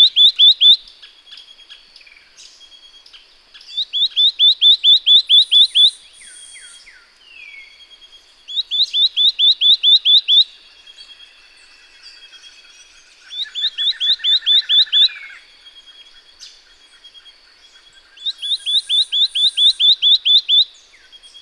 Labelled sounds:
Olivaceous Greenlet (Hylophilus olivaceus)
- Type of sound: song